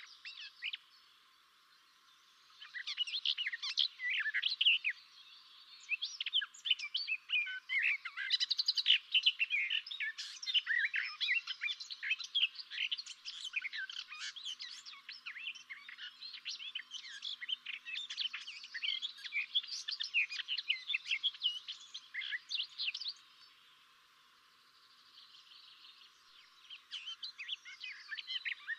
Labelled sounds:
Garden Warbler (Sylvia borin)
- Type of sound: Song